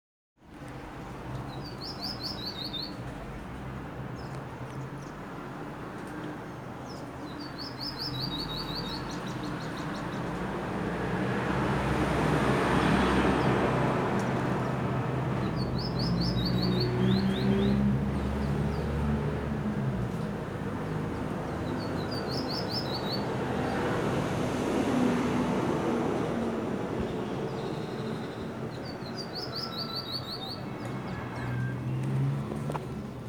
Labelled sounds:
Morelet's Seedeater (Sporophila morelleti)
- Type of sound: song
- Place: La Libertad, La Libertad, El Salvador
- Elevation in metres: 20
- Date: 2017-06-04 06:30